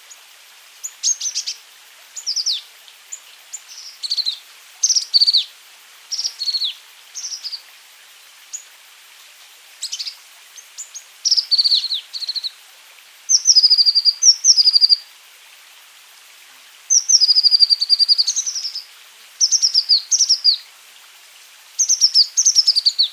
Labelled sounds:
Azure Tit (Cyanistes cyanus)
- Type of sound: call